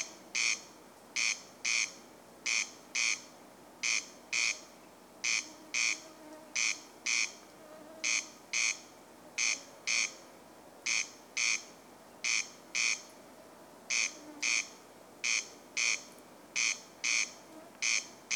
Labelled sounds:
Corn Crake (Crex crex)
- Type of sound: song